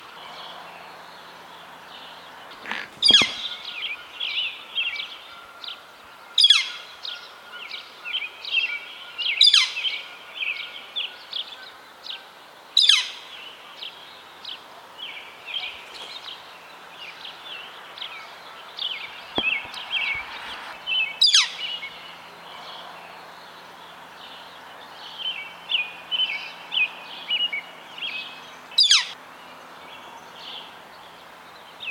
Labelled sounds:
Northern Flicker (Colaptes auratus)
- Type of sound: call
- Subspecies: cafer
- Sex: male
- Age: adult
- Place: Vancouver Island (near Victoria), Capital, British Columbia, Canada
- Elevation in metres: 10
- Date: 2021-05-09 17:10
- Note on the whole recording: Calls from single male. First four calls while perched about 2 meters above ground in small tree. Then flew quickly several meters to ground and continued calling. Calls end when male flew away